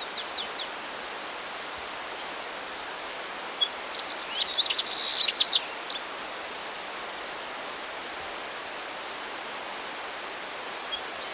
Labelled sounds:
Citril Finch (Carduelis citrinella)